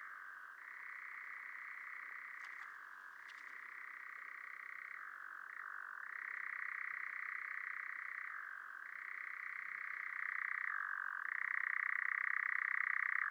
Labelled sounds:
European Nightjar (Caprimulgus europaeus)